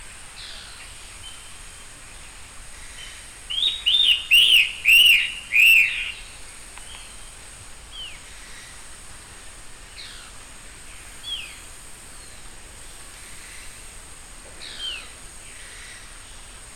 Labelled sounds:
Reddish-winged Bare-eye (Phlegopsis erythroptera)